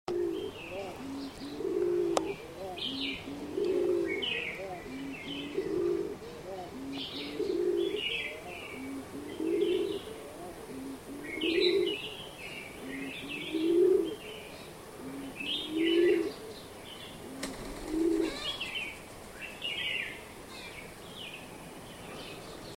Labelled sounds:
Pink Pigeon (Nesoenas mayeri)
- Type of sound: call
- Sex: female, male
- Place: Bel Ombre, Savanne, Mauritius
- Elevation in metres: 30
- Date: 2013-12-03 09:00
- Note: A presumed male was bowing and cooing to a female, which was giving the single more nasal "eek' type note. He flew in as i was recording the single bird and began the display, which lasted about 20 secs